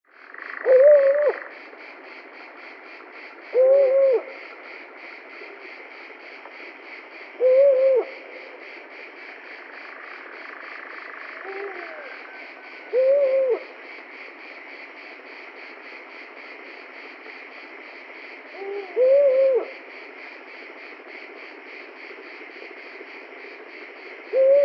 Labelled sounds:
Eurasian Eagle-Owl (Bubo bubo)
- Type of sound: song
- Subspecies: bubo
- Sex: female
- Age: adult
- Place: Otok Ciovo, Općina Trogir, Split-Dalmatia County, Croatia
- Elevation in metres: 200
- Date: 2022-08-25 04:00
- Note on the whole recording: male in the background